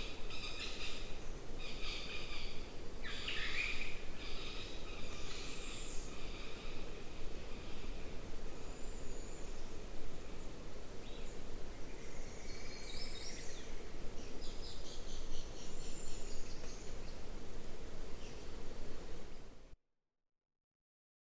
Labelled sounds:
Ochre-marked Parakeet (Pyrrhura cruentata)
- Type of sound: song